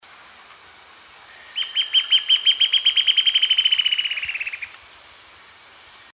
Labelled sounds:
Inambari Woodcreeper (Lepidocolaptes fatimalimae)
- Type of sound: song
- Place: Parque Estadual Chandless, Santa Rosa do Purus, Acre, Brazil
- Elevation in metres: 260
- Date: 2008-08-03 8:40
- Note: DCB 622-10